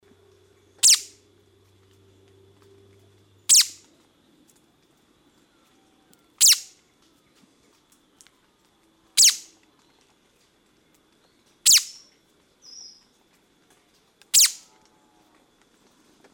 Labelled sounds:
Slender Antbird (Rhopornis ardesiacus)
- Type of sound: call
- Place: Boa Nova, BA - dry forest, Brazil
- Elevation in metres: 740
- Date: 2002-07-25 07:10
- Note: Dry forest. Female. This is Call B in our DVD-ROM 'Birds of Brazil'